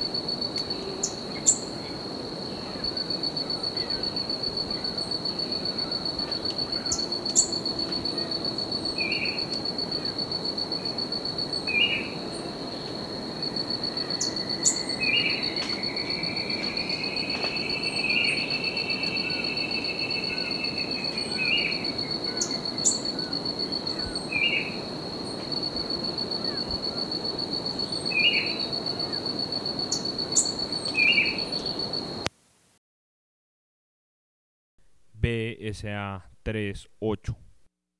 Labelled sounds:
Bronzy Inca (Coeligena coeligena)